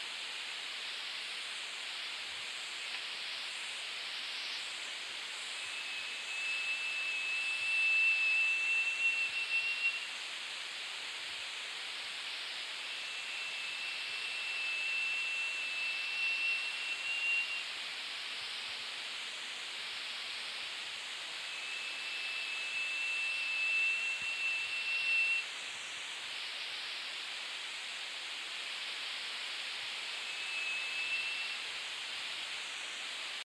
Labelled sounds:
Black-and-gold Cotinga (Lipaugus ater)
- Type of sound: song